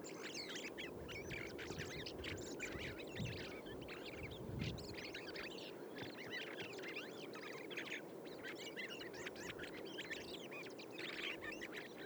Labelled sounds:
Fieldfare (Turdus pilaris)